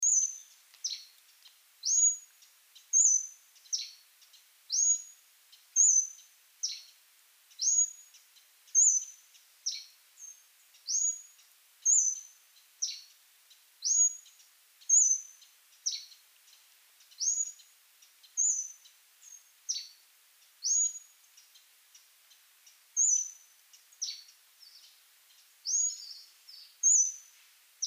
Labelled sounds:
Yellowish Flycatcher (Empidonax flavescens)
- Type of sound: song
- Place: San Cristóbal de las Casas, San Cristóbal de las Casas, Chiapas, Mexico
- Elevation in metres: 2500
- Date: 2015-03-20 17:21
- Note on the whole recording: not seen; curious because not singing later at El Triunfo, but singing here; in open pine forest to the north, exact locality not noted, but at 2500m near and above San Cristobal